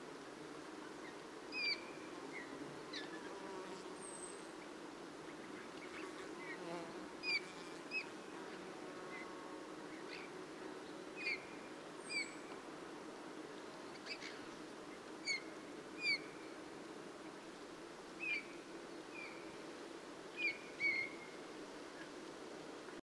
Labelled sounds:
Eurasian Bullfinch (Pyrrhula pyrrhula)
- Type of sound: call